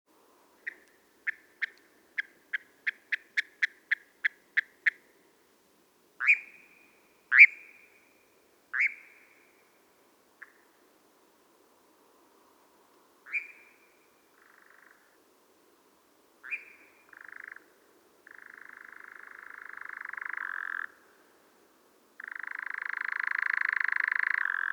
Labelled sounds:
European Nightjar (Caprimulgus europaeus)
- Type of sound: call, song
- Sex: male
- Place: Yremossen, Hjo, Västergötland, Sweden
- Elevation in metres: 220
- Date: 2014-05-17 22:57